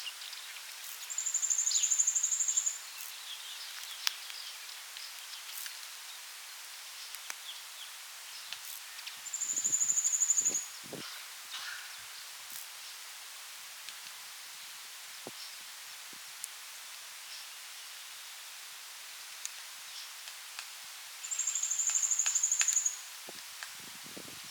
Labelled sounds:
Eurasian Wryneck (Jynx torquilla)
- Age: juvenile
- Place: Telkibánya, Gönc District, Borsod-Abaúj-Zemplén, Hungary
- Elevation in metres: 240
- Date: 2023-06-30 14:49